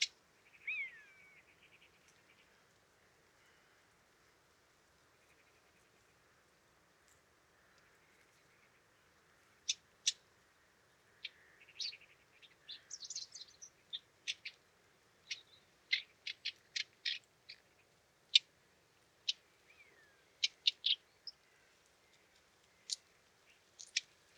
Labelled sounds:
Sedge Warbler (Acrocephalus schoenobaenus)